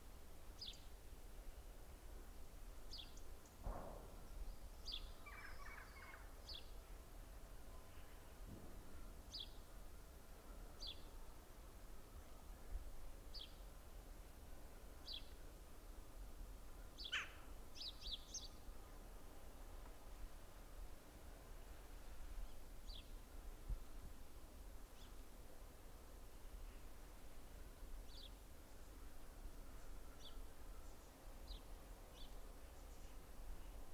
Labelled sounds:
House Sparrow (Passer domesticus)